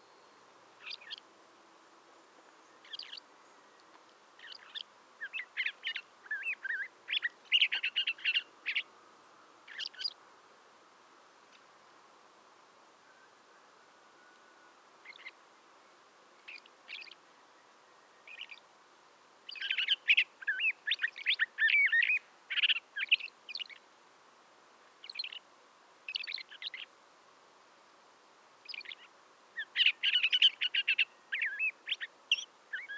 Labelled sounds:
Curve-billed Thrasher (Toxostoma curvirostre)